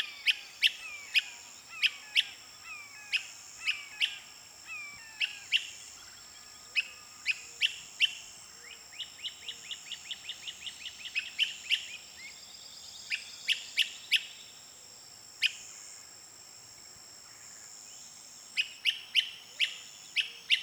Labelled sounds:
Great Crested Flycatcher (Myiarchus crinitus)
- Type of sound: call